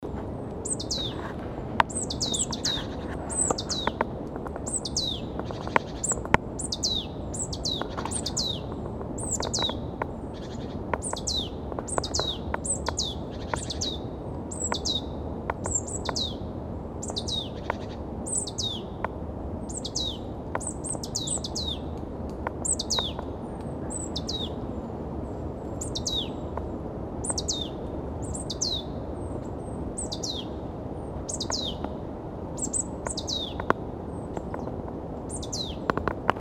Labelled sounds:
Great Tit (Parus major)
- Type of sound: call
- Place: Mykolaiv, Mykolaivs'kyi district, L'vivs'ka oblast, Ukraine
- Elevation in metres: 380
- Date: 2019-03-11 16:30